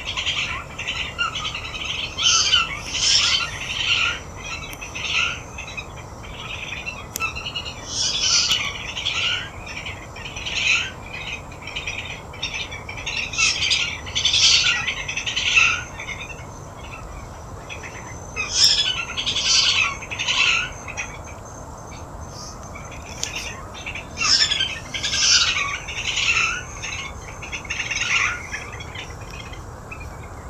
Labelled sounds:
Black Crake (Zapornia flavirostra)